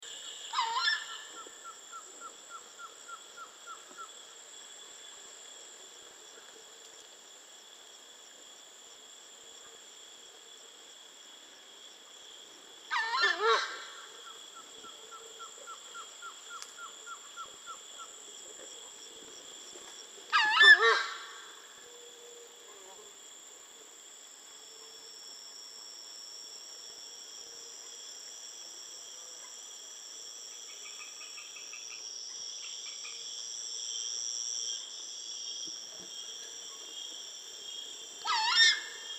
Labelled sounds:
Southern Screamer (Chauna torquata)
- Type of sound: call, duet
- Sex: female, male
- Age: adult
- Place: Laney Rickman Nature Reserve, Beni Department, Bolivia
- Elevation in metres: 150
- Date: 2021-11-09 08:38
- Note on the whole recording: two birds in different tree tops; interval shortened at 1:41, one flying over to a tree closer to the other (wingbeats after 2:04); shortened at 2:59, the two in flight